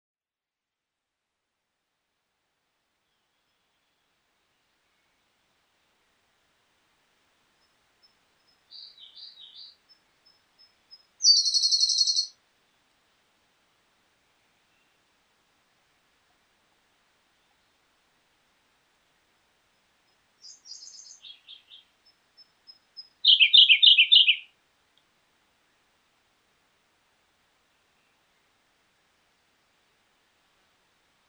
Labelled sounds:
Siberian Blue Robin (Larvivora cyane)
- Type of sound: song
- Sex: male
- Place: Laoyugou, Beijing, Beijing Shi, China
- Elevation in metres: 1250
- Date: 2019-07-01 05:40
- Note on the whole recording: three different individuals present